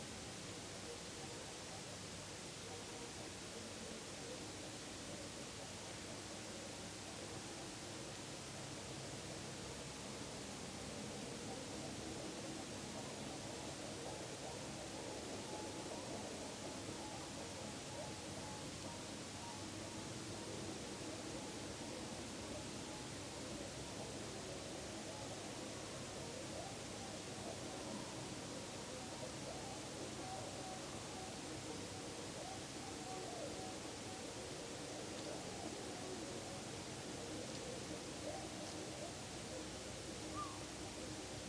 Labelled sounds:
Eurasian Bittern (Botaurus stellaris)
- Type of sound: nocturnal flight call